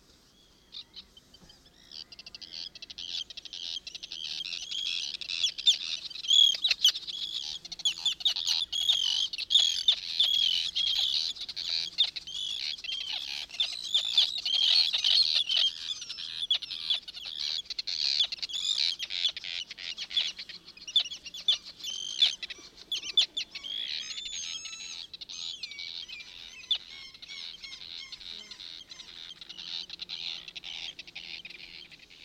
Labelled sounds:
Arctic Tern (Sterna paradisaea)